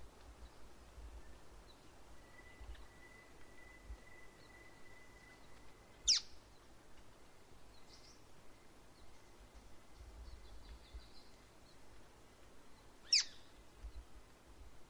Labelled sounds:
Ash-colored Tapaculo (Myornis senilis)